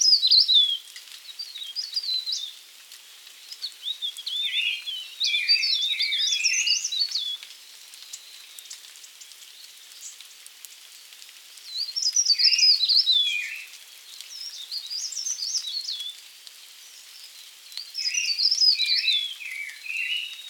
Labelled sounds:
Mountain Leaf Warbler (Phylloscopus trivirgatus)
- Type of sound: song